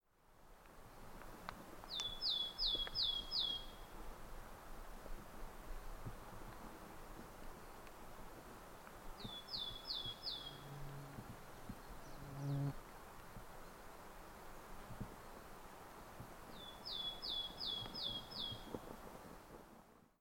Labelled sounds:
Willow Tit (Poecile montanus)
- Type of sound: song
- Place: Tovkhon Khiid, Mongolia
- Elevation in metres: 2200
- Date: 2019-07-17 13:00
- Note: Several seen in larch forest along path to monastery; one singing